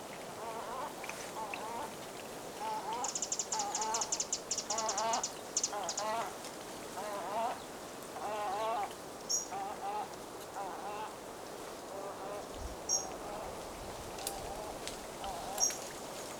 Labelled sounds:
Great Black-backed Gull (Larus marinus)
- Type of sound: call, flight call
- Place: Ouessant, Finistère, Bretagne, France
- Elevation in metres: 30
- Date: 2021-11-07 09:30